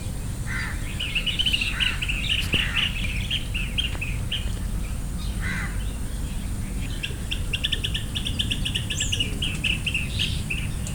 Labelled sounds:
Blue-tailed Bee-eater (Merops philippinus)
- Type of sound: call
- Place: IIT Madras, Chennai, Tamil Nadu, India
- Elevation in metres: 10
- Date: 2015-09-17 04:30